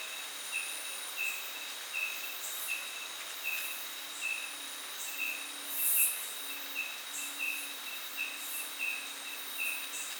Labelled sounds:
Buffy Fish Owl (Ketupa ketupu)